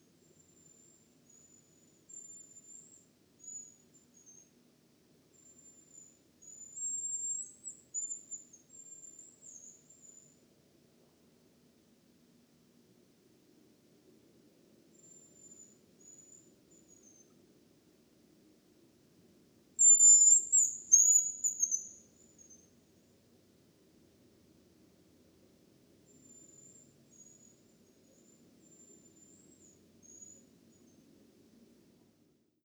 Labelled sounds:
Hazel Grouse (Tetrastes bonasia)
- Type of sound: song